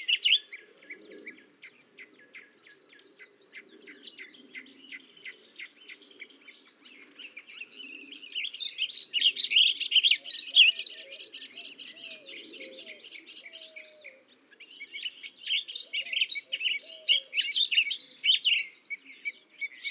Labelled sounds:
Warbling Vireo (Vireo gilvus)
- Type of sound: song